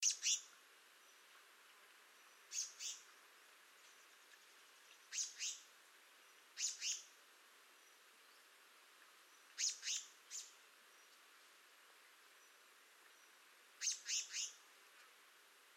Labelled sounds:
Black-naped Monarch (Hypothymis azurea)
- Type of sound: call
- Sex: male
- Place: Kaeng Krachan National Park, Ban Krang, KM 15-18, Phetchaburi, Thailand
- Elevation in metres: 320
- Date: 2015-01-29 15:30